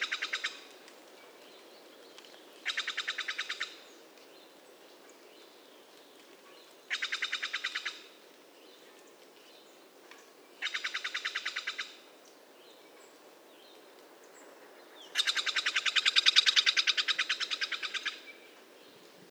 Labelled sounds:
Steller's Jay (Cyanocitta stelleri)
- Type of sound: call